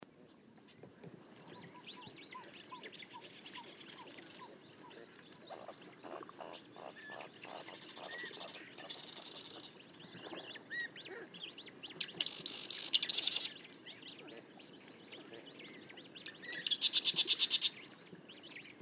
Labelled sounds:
Pied-billed Grebe (Podilymbus podiceps)
- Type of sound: song
- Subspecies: podiceps
- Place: Ruby Lake National Wildlife Refuge, Elko County, Nevada, United States
- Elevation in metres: 1800
- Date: 2018-06-10 10:40